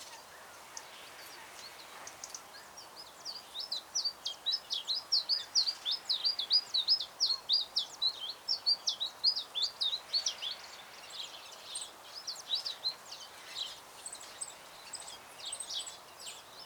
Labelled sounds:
Common Chiffchaff (Phylloscopus collybita)
- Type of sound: song